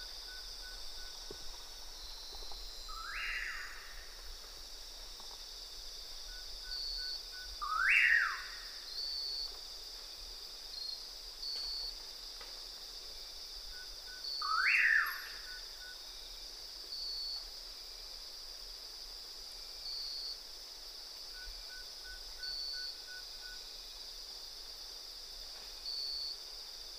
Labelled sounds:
Pauraque (Nyctidromus albicollis)